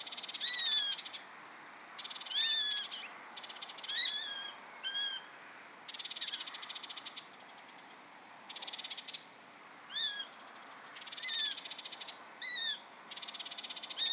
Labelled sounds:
Eurasian Sparrowhawk (Accipiter nisus)
- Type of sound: begging call